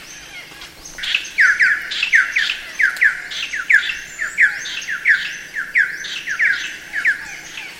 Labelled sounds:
Pied Cuckooshrike (Coracina bicolor)
- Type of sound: call
- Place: Bogani Nani Wartabone National Park, Sulawesi, Indonesia
- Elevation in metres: 360
- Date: 2015-10-19 09:00